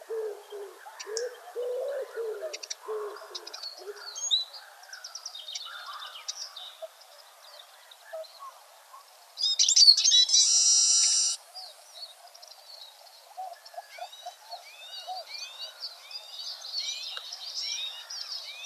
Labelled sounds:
Eurasian Siskin (Spinus spinus)